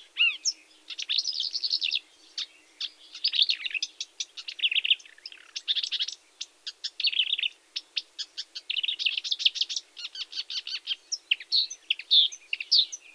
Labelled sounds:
Marsh Warbler (Acrocephalus palustris)
- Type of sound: song